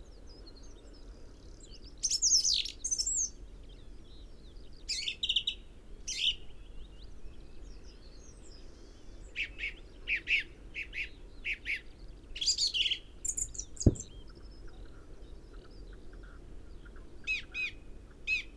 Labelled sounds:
Song Thrush (Turdus philomelos)
- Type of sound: song